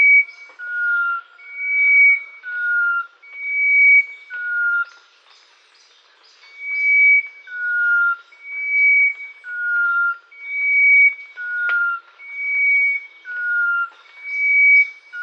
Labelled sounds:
Chestnut-breasted Wren (Cyphorhinus thoracicus)
- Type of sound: alarm call